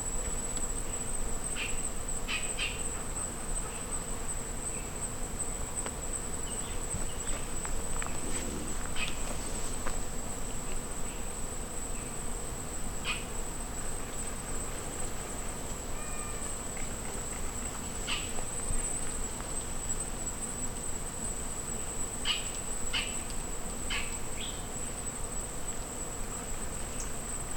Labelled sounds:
Cook Reed Warbler (Acrocephalus kerearako)
- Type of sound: song